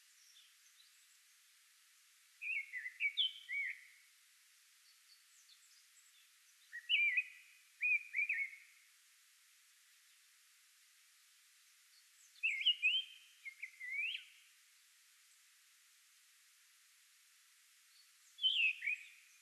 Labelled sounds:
Chinese Thrush (Turdus mupinensis)
- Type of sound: song